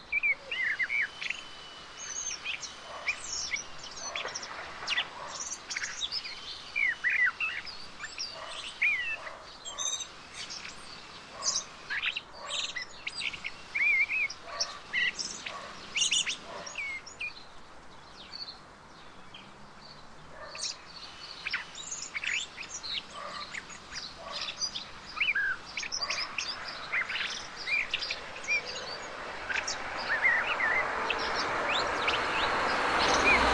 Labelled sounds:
Common Blackbird (Turdus merula)
- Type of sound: subsong